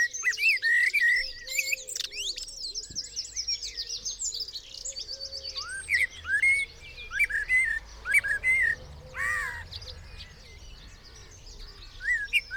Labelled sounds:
Common Blackbird (Turdus merula)